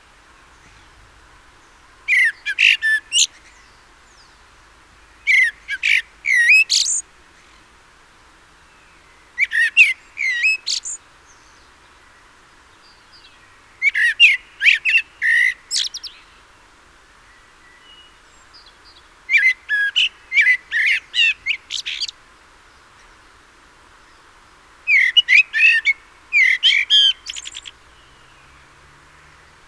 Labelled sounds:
Common Blackbird (Turdus merula)
- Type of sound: song